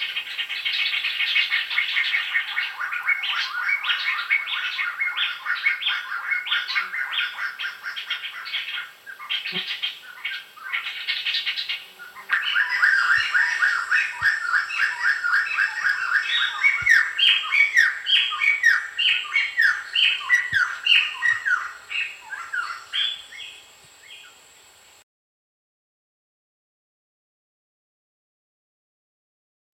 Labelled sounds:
Black-hooded Laughingthrush (Garrulax milleti)
- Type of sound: song
- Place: Deo Nui San, Vietnam
- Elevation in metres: 1500